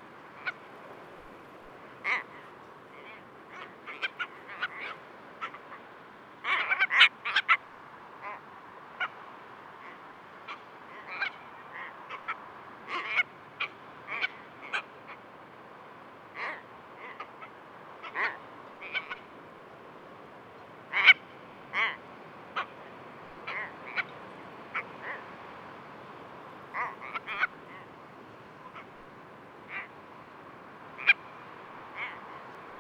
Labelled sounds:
Red-tailed Tropicbird (Phaethon rubricauda)
- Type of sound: call